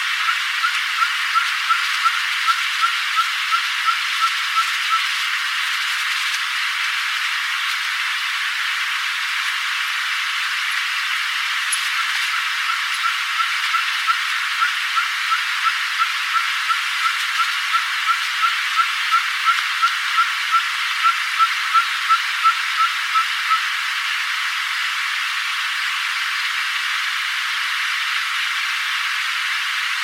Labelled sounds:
Ferruginous Pygmy Owl (Glaucidium brasilianum)
- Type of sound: call, song
- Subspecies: cactorum
- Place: Organ Pipe Cactus National Monument, Pima County, Arizona, United States
- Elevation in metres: 500
- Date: 2015-03-14 19:00